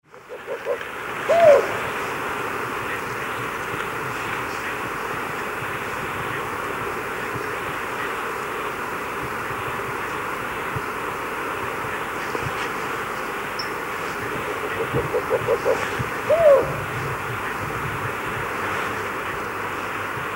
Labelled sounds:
Rufous-banded Owl (Strix albitarsis)
- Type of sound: song
- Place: Loja: Cajanuma, Ecuador
- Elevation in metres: 2700
- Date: 1997-05-22